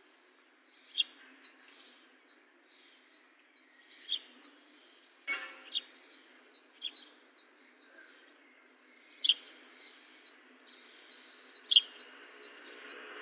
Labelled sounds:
House Sparrow (Passer domesticus)